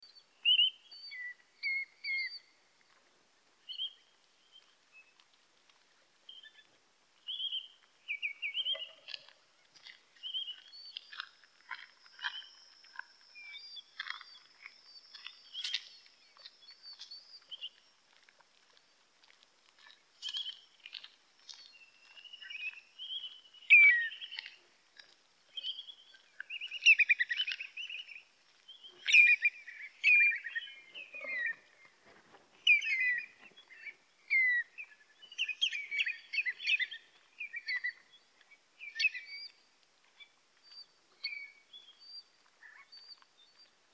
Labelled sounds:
Common Redshank (Tringa totanus)
- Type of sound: call
- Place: Chong Ming Dong Tan NR, China
- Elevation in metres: 0
- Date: 2019-08-20 7:59